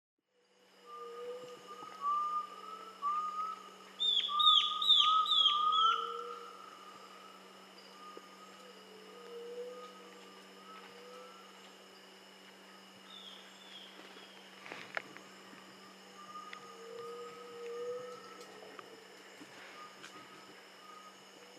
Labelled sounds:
Dusky-capped Woodcreeper (Lepidocolaptes fuscicapillus)
- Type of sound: song
- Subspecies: layardi
- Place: Estrada da Mineradora Sinop, Mato Grosso, Brazil
- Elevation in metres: 320
- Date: 2016-07-31 06:00